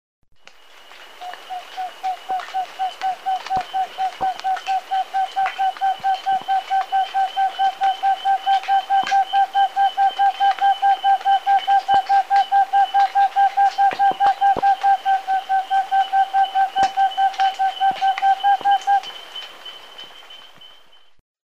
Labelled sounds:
Rufescent Screech Owl (Megascops ingens)
- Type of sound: song
- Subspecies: colombianus
- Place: Nariño: La Planada, Colombia
- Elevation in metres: 1850